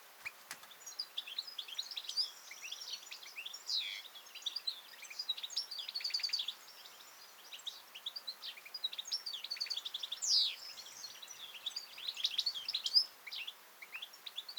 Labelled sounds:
European Goldfinch (Carduelis carduelis)